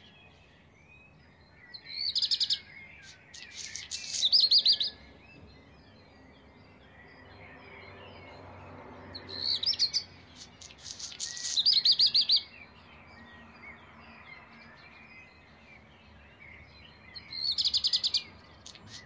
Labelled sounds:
Black Redstart (Phoenicurus ochruros)
- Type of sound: song